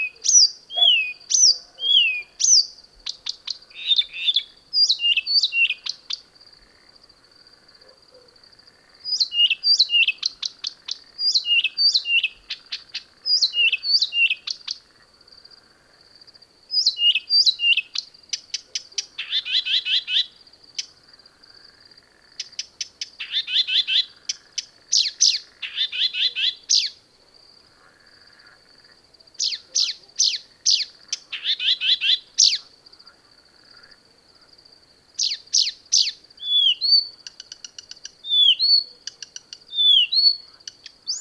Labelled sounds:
Blyth's Reed Warbler (Acrocephalus dumetorum)
- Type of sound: song